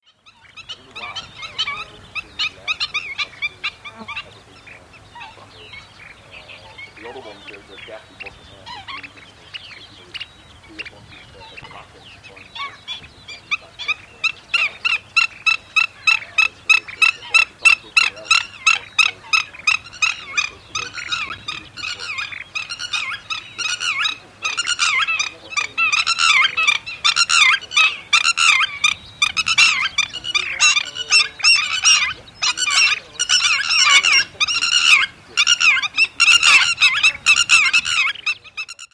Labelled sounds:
Black-winged Stilt (Himantopus himantopus)
- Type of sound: song
- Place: Dubai, United Arab Emirates
- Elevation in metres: 70
- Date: 2018-04-27 08:30
- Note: Red-wattled Lapwing flew over, towards the mid point of the recording